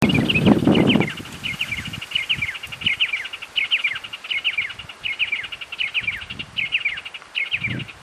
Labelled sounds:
White-rumped Tanager (Cypsnagra hirundinacea)
- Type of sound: call, song
- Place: Porto Estrela, Mato Grosso, Brazil
- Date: 2017-07-19 08:00